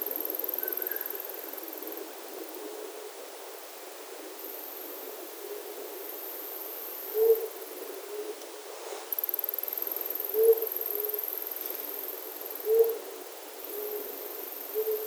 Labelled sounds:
Flammulated Owl (Psiloscops flammeolus)
- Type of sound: call